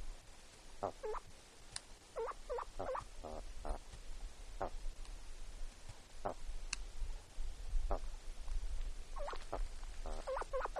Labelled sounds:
Willow Ptarmigan (Lagopus lagopus)
- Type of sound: call